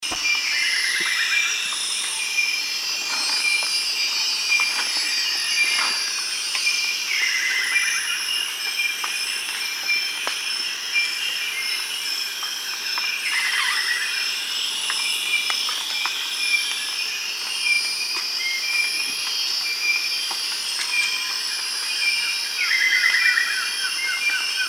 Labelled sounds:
Amazonian Barred Woodcreeper (Dendrocolaptes certhia)
- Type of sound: song
- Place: Reserva Extrativista Alto Juruá. Caipora, Brazil
- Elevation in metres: 240
- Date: 1999-09-19 05:20